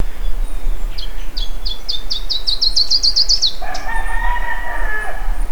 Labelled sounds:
Black-crested Warbler (Myiothlypis nigrocristata)
- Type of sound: song
- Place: Vereda Alfaro, San Mateo, Boyacá, Colombia
- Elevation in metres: 2900
- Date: 2019-07-06 6:33